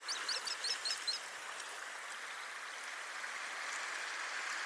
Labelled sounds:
Sanderling (Calidris alba)
- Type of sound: song
- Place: Praia do Forte do Cão, Caminha, Viana do Castelo, Portugal
- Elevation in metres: 0
- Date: 2021-08-31 12:35